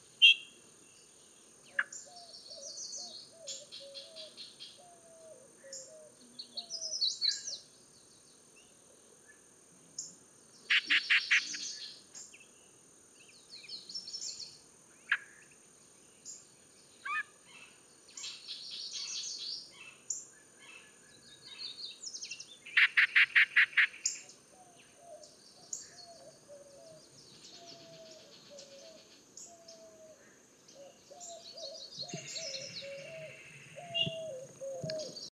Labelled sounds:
Yellow-breasted Chat (Icteria virens)